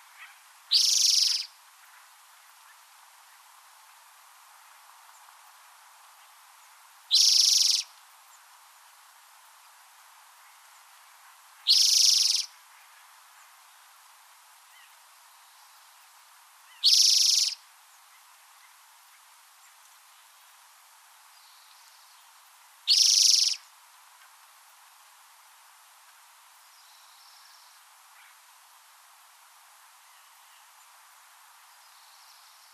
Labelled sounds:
Spotted Towhee (Pipilo maculatus)
- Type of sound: call